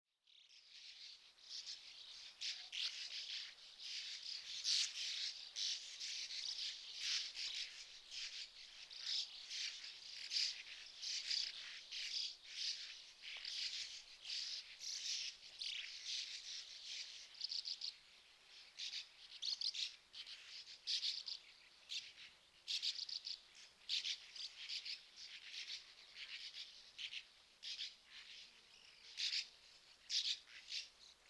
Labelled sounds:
Sand Martin (Riparia riparia)
- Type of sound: call
- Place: Mölltorp, Karlsborg Municipality, Västra Götalands län, Sweden
- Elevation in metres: 110
- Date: 2017-07-11 09:24
- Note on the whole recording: Breeding koloni